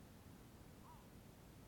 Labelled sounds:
Eurasian Bittern (Botaurus stellaris)
- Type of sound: nocturnal flight call
- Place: Gmina Góra (near Nowa Wioska), Góra County, Lower Silesian Voivodeship, Poland
- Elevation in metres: 80
- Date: 2021-09-07 03:18